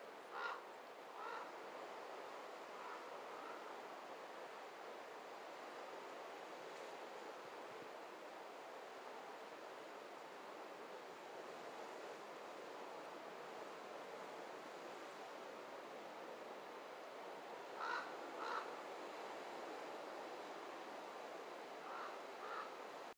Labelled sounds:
Northern Raven (Corvus corax)
- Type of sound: call